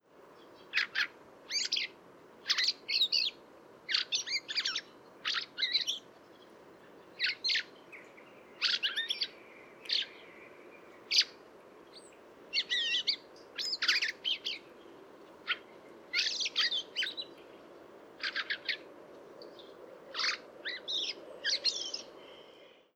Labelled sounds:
Fieldfare (Turdus pilaris)
- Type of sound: song
- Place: Umeå stad, Västerbottens län, Sweden
- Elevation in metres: 10
- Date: 2019-11-26 11:00